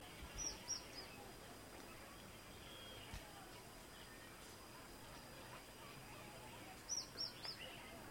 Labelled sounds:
Lavender Waxbill (Glaucestrilda caerulescens)
- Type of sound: song
- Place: Kafolo lodge, Kafolo, Ivory Coast
- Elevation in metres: 220
- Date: 2016-04-30 11:30